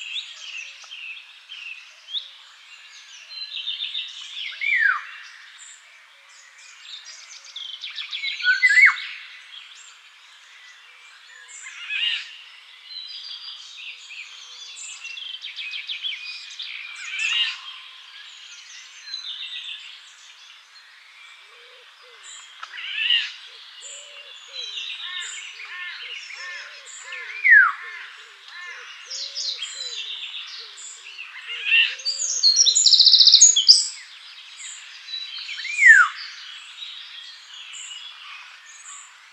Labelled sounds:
Eurasian Golden Oriole (Oriolus oriolus)